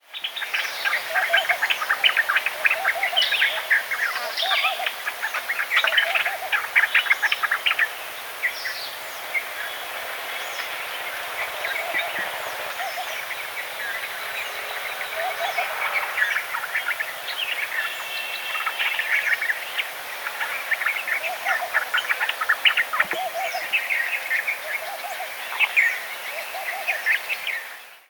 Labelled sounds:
Laughing Dove (Spilopelia senegalensis)
- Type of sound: call
- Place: Agali, Palakkad, Kerala, India
- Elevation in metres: 550
- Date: 2018-02-23 07:30